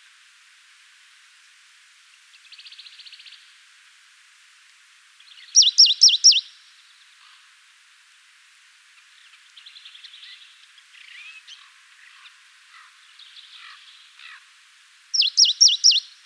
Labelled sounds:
Dusky Warbler (Phylloscopus fuscatus)
- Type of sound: song